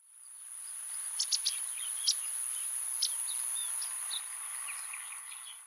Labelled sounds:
Paddyfield Pipit (Anthus rufulus)
- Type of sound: call
- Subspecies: rufulus
- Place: Nong Khamsen wetland, Vientiane Prefecture, Laos
- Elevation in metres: 170
- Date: 2020-03-29 07:30
- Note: Calling while perched in grass